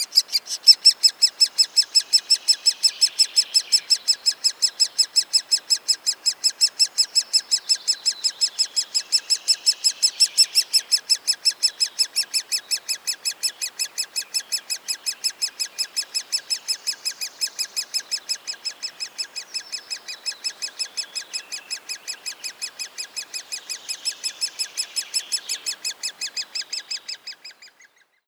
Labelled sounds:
Great Spotted Woodpecker (Dendrocopos major)
- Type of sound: begging call